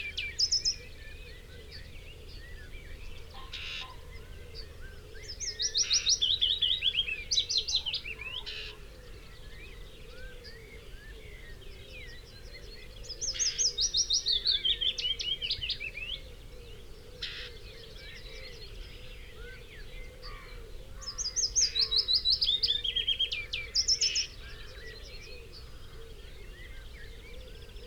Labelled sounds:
Willow Warbler (Phylloscopus trochilus)
- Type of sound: song